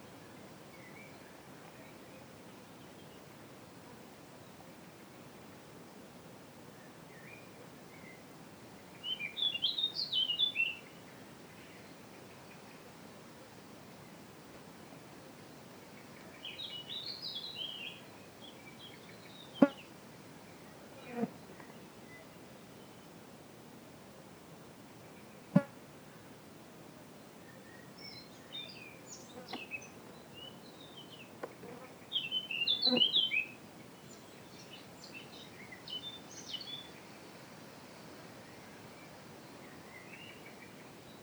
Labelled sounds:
Eurasian Blackcap (Sylvia atricapilla)